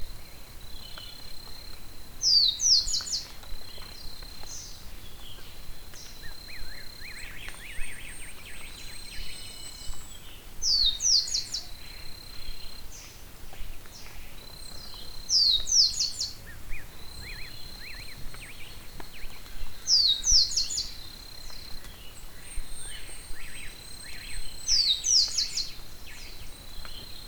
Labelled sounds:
Bolivian Brushfinch (Atlapetes rufinucha)
- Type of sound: song
- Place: Apa-Apa, La Paz, BO, Bolivia
- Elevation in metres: 2400
- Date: 2005-12-05 06:15
- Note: Habitat: Cloudforest. Weather: Drizzling. Perch height: 3m. Distance to observer: 15m. Id-ed by: Sight. Sex of main vocalizer: ?. Number vocalizing: 1